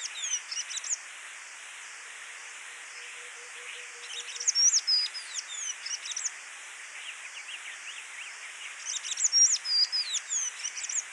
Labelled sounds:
Golden-chevroned Tanager (Thraupis ornata)
- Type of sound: dawn song